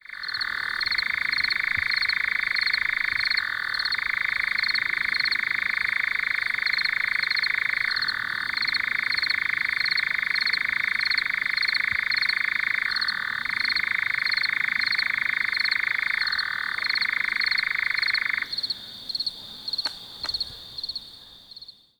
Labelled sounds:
European Nightjar (Caprimulgus europaeus)
- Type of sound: song, wing clap
- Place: Lisle-sur-Tarn, Tarn, Occitanie, France
- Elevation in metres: 260
- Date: 2017-05-03 21:45